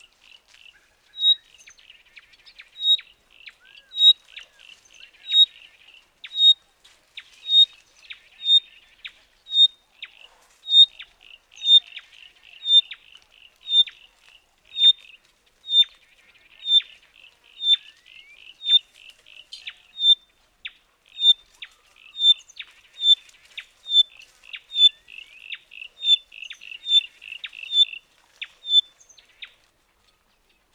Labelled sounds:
Pygmy Batis (Batis perkeo)